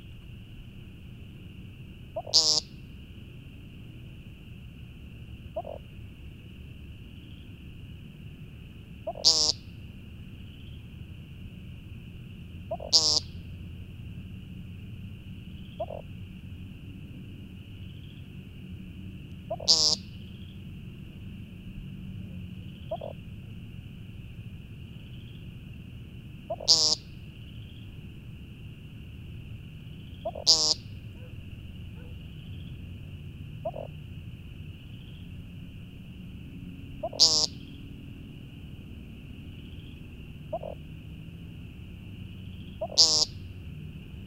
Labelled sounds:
American Woodcock (Scolopax minor)